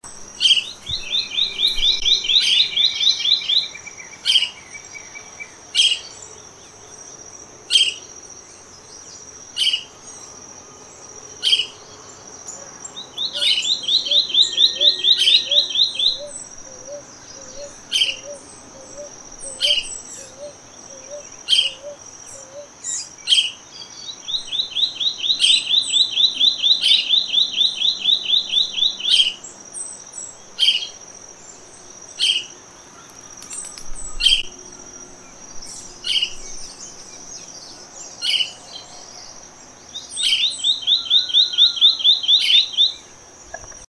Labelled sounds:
Scrub Greenlet (Hylophilus flavipes)
- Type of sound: song
- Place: Finca Ecoturística San Javier, vereda Chucuni, Ibagué, Tolima, Colombia
- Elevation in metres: 700
- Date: 2021-07-16 11:00